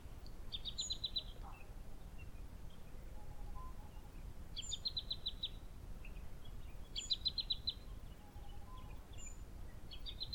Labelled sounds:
Marico Sunbird (Cinnyris mariquensis)
- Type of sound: song
- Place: Olderikesi conservancy, Narok County, Kenya
- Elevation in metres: 1600
- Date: 2016-08-09 15:30